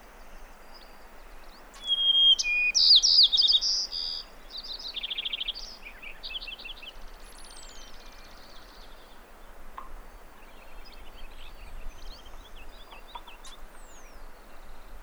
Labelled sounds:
White-crowned Sparrow (Zonotrichia leucophrys)
- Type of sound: song